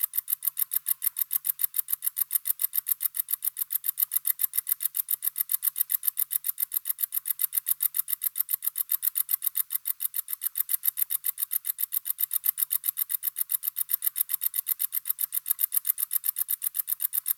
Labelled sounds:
Abruzzo Wart-biter (Decticus aprutianus)
- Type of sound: calling song